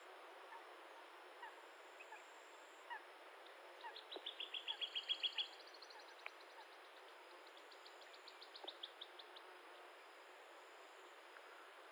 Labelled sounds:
Western Rock Nuthatch (Sitta neumayer)
- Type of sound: call, song
- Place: Achaia, Western Greece, Peloponnisos Dytiki Ellada ke Ionio, Greece
- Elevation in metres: 40
- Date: 2017-08-02 07:29